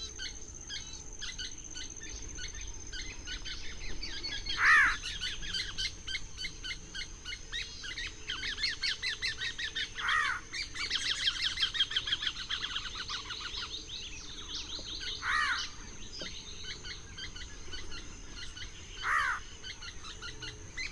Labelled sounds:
Rusty-backed Spinetail (Cranioleuca vulpina)